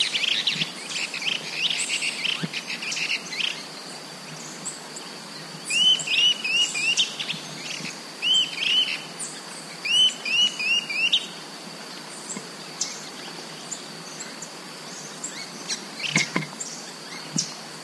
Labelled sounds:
Yungas Tyrannulet (Phyllomyias weedeni)
- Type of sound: call